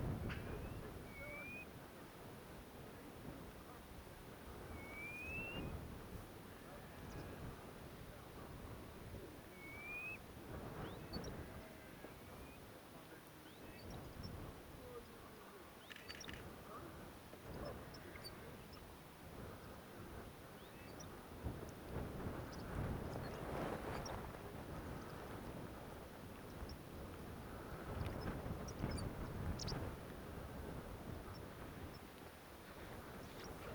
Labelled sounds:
Thick-billed Lark (Ramphocoris clotbey)
- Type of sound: call